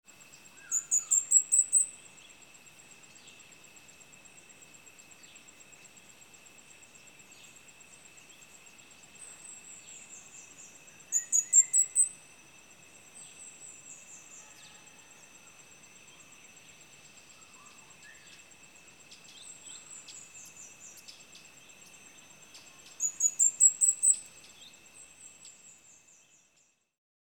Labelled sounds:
Orange-bellied Flowerpecker (Dicaeum trigonostigma)
- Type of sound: song
- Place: Pangsun, Ulu Langat, Selangor, Malaysia
- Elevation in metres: 183
- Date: 2010-03-20 12:42